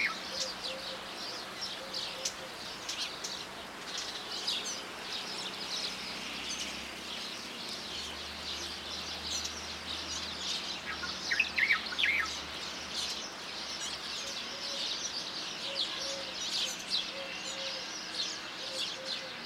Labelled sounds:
Cape Verde Warbler (Acrocephalus brevipennis)
- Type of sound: song